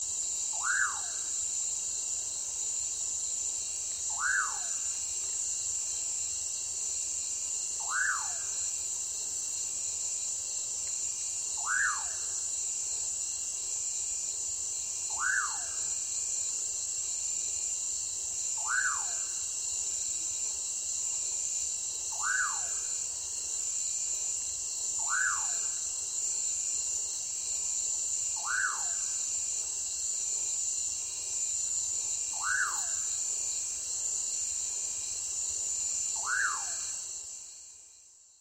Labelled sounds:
Pauraque (Nyctidromus albicollis)
- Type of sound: song
- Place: Angoulème, Mana, French Guiana
- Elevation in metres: 50
- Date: 2017-09-02 20:00